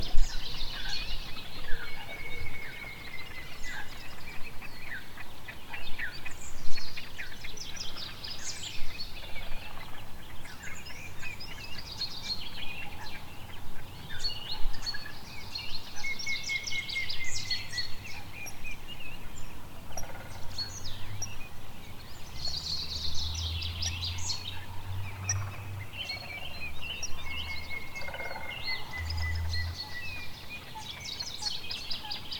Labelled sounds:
Grey-headed Woodpecker (Picus canus)
- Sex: male
- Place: Puszcza Bydgoska-Nadleśnictwo Gniewkowo, powiat inowrocławski, Poland
- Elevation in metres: 90
- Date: 2023-03-25 05:20